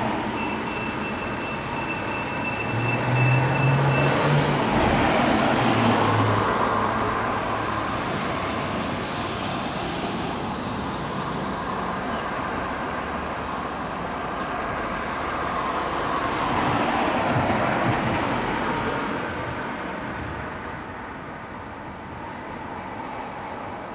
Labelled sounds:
Common Myna (Acridotheres tristis)